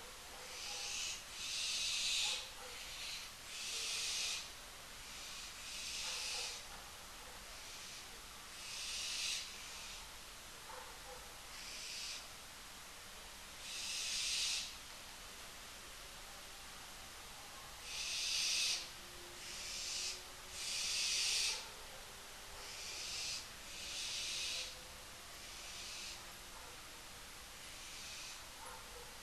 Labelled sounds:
Western Barn Owl (Tyto alba)
- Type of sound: begging call